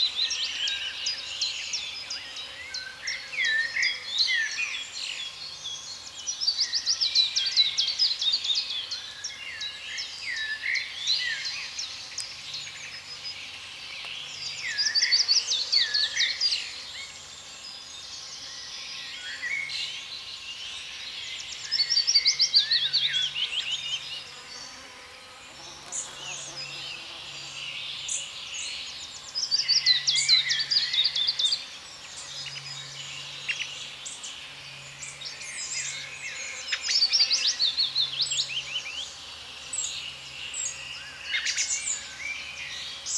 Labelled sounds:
Willow Warbler (Phylloscopus trochilus)